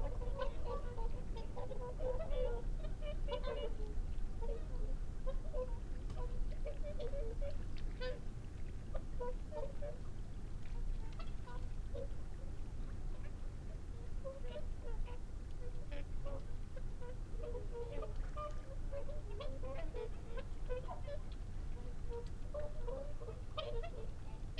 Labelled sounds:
Whooper Swan (Cygnus cygnus)